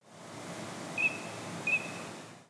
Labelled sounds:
Eurasian Teal (Anas crecca)
- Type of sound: nocturnal flight call
- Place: Cordes-sur-Ciel, Tarn, Occitanie, France
- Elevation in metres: 280
- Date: 2021-03-20 02:05
- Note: High-pass filtered (500Hz, 6dB). d100 + em172